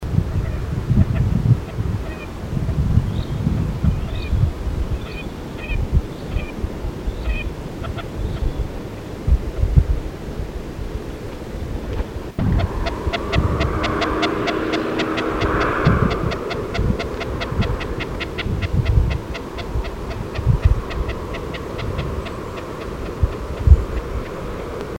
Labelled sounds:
Lesser Nighthawk (Chordeiles acutipennis)
- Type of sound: flight call
- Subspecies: aequatorialis
- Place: Guayas: 3 km E Pacoa Beach, Ecuador
- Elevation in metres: 10
- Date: 1992-03-02 18:40